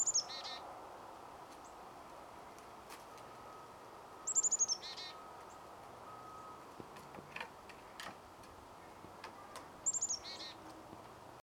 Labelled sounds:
Carolina Chickadee (Poecile carolinensis)
- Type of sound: alarm call, call
- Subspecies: carolinensis
- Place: Hephzibah, Richmond, Georgia, United States
- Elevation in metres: 120
- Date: 2012-02-07 16:49
- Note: Urban noise in background